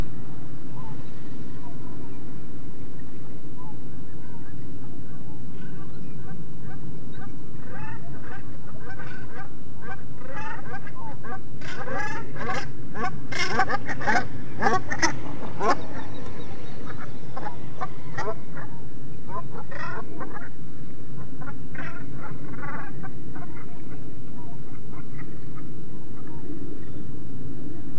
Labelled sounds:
Brant Goose (Branta bernicla)
- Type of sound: flight call
- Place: Tacumshane, Wexford, County Wexford, Ireland
- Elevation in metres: 0
- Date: 2022-01-15 10:10